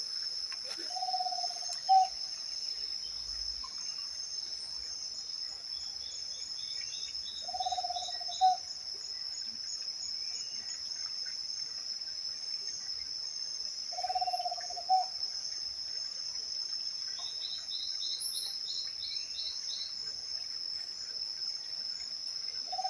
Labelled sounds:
Tropical Screech Owl (Megascops choliba)
- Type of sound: song
- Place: El Valle de Antón, Coclé Province, Panama
- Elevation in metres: 600
- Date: 2022-06-16 18:44